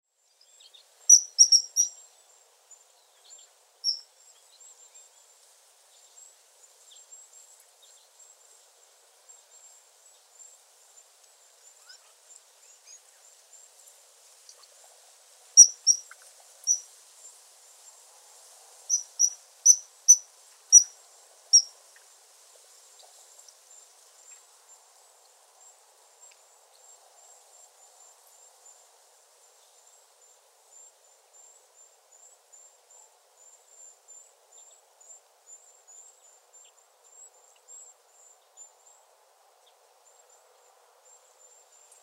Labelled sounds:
Common Kingfisher (Alcedo atthis)
- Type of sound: call
- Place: Lümanda vald, Saaremaa, Estonia
- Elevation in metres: 0
- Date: 2017-11-08 07:47
- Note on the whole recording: Recorded from Webcam Beaver (Kobras), Lümanda vald, Saaremaa, Estonia